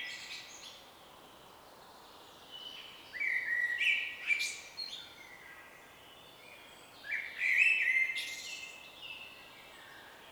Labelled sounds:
Common Blackbird (Turdus merula)
- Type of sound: song